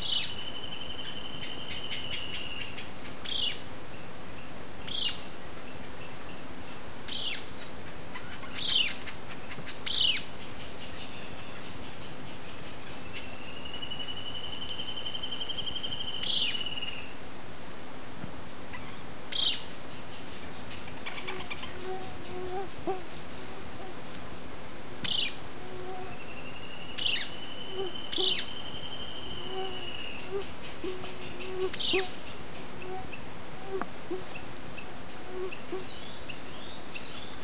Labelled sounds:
Black-capped Foliage-gleaner (Philydor atricapillus)
- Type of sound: call